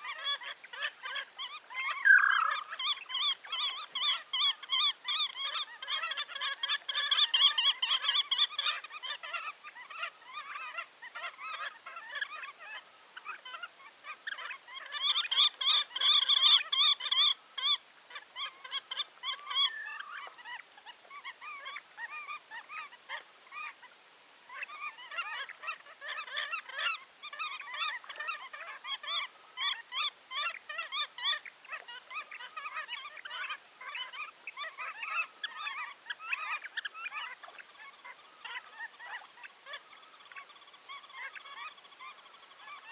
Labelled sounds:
Hooded Grebe (Podiceps gallardoi)
- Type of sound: call, song
- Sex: female, male
- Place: Laguna BAX37, Santa Cruz, Argentina
- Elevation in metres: 1400
- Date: 2018-01-20 09:30
- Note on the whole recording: These are the typical array of sounds attendant to the construction of a nest colony, with most birds swimming around and gathering plant matter to build platforms, some minor skirmishes related to competition for resources and other birds swimming around issuing 'songs' in attempts to initiate mating. Incipient colony was about 50ft away and there were approximately 40 birds present. Also probably a few Silvery Grebe calls mixed in there as they were part of the colony as well, but they tend to not be as vocal so the overwhelming majority of the vocalizations heard are Hooded Grebes